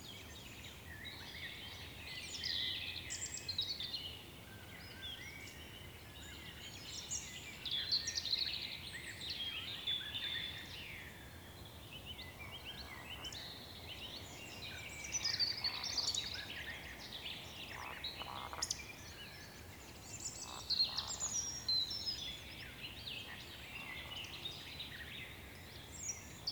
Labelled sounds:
Eurasian Woodcock (Scolopax rusticola)
- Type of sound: song